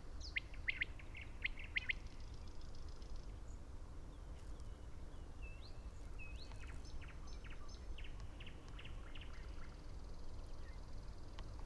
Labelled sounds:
Common Quail (Coturnix coturnix)
- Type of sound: song